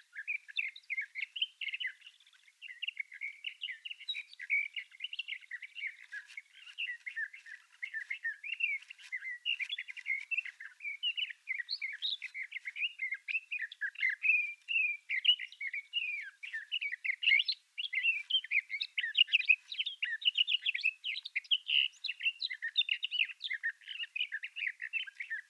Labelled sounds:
Sage Thrasher (Oreoscoptes montanus)
- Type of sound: song